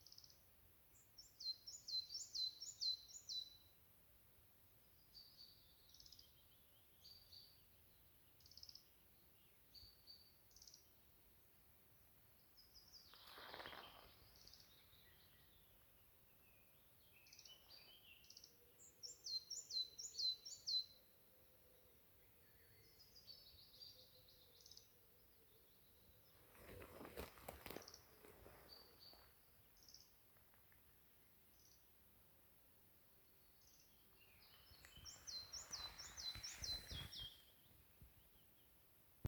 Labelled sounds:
Red-breasted Flycatcher (Ficedula parva)